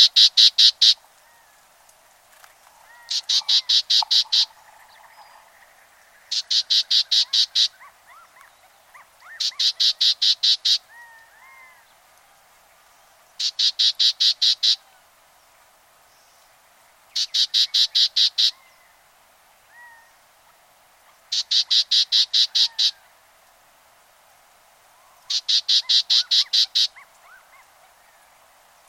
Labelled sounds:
Black-tailed Gnatcatcher (Polioptila melanura)
- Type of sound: song